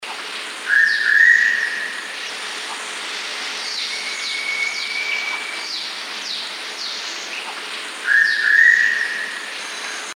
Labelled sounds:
Hooded Pitta (Pitta sordida)
- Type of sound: song
- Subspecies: novaeguineae
- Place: Ekame Lodge, Elevala River, not far from Kiunga, Western Province, Papua New Guinea
- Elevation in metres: 40
- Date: 1990-07-22 07:00